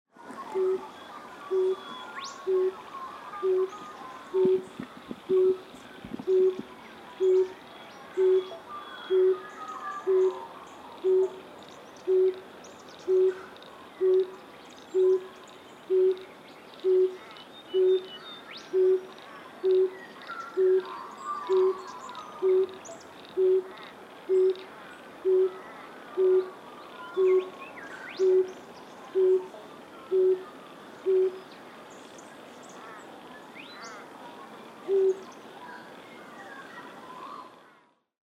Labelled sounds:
Brush Bronzewing (Phaps elegans)
- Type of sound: song
- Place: Goldie Bushland Reserve, Macedon Ranges Shire, Victoria, Australia
- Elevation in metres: 480
- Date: 2020-10-20 08:30